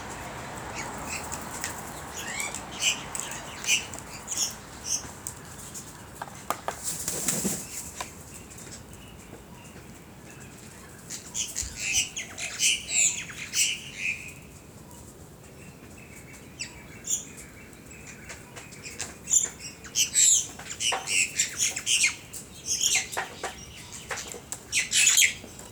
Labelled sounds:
Australian White Ibis (Threskiornis molucca)
- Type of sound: call